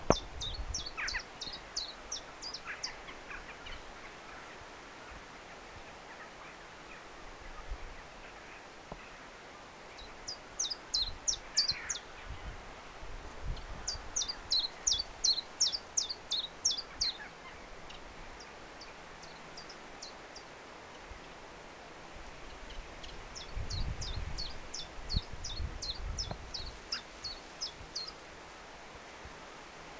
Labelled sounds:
Common Chiffchaff (Phylloscopus collybita)
- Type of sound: song
- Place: Great Britain (near Oddington), Oxfordshire, England, United Kingdom
- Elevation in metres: 60
- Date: 2021-10-03 10:56